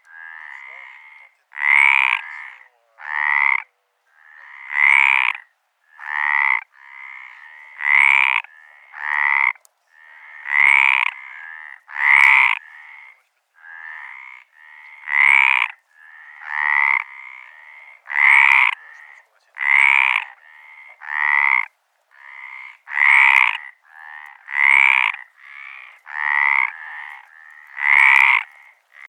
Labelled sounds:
Mediterranean Tree Frog (Hyla meridionalis)
- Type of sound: advertisement call